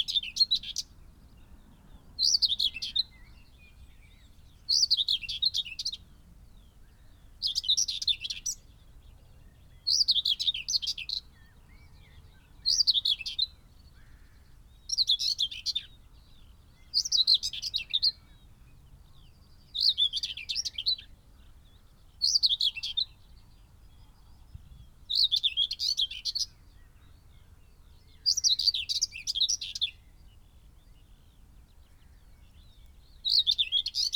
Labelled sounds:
Common Whitethroat (Curruca communis)
- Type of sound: song